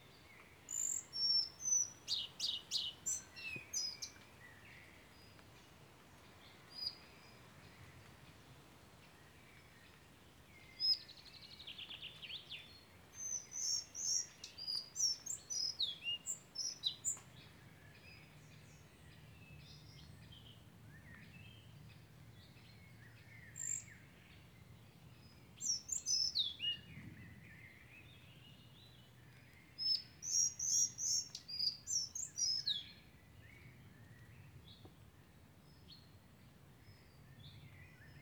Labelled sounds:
Collared Flycatcher (Ficedula albicollis)